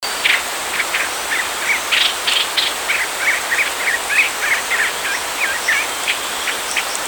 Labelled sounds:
Placid Greenbul (Phyllastrephus placidus)
- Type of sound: song
- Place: Kisinga Rugaro Forest Reserve (aka - Kisinga Lugano), Tanzania
- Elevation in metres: 1770
- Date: 1992-01-29 06:08
- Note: Rather short but clean recording of the full song of the 'placidus greenbul'